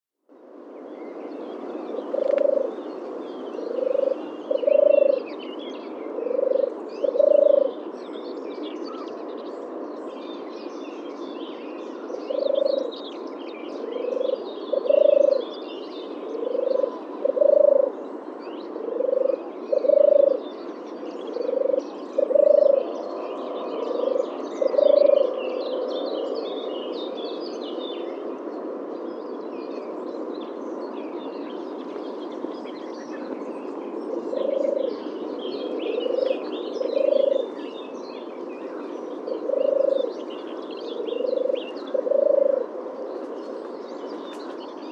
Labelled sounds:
European Turtle Dove (Streptopelia turtur)